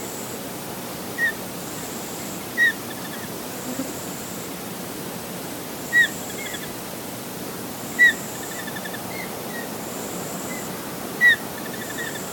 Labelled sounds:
Northern White-fringed Antwren (Formicivora intermedia)
- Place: Isla de Tierra Bomba, Colombia
- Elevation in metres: 100
- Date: 1996-01-08